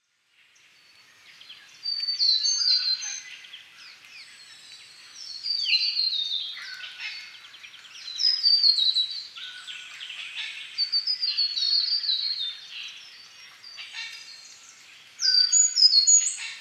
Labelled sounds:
Scarlet Myzomela (Myzomela sanguinolenta)
- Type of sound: song
- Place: Yuraygir National Park, New South Wales, Australia
- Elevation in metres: 10
- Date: 2015-10-17 16:30
- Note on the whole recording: Some shortening of intervals to remove background noise